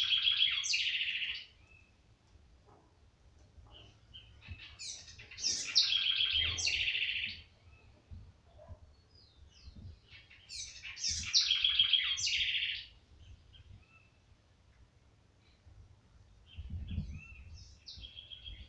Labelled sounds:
House Wren (Troglodytes aedon)
- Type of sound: song